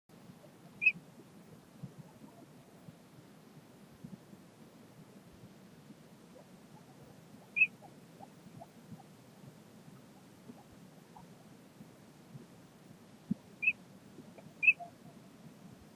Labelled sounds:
Eurasian Teal (Anas crecca)
- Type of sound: call
- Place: Brandenburg (near Storkow (Mark)), Brandenburg, Germany
- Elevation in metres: 30
- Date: 2017-04-01 05:02